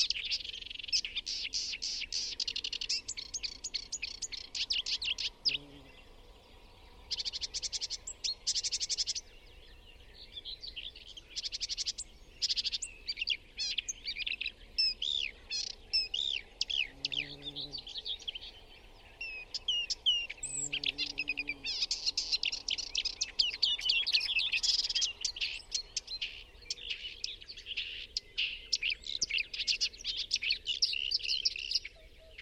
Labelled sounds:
Marsh Warbler (Acrocephalus palustris)
- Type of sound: song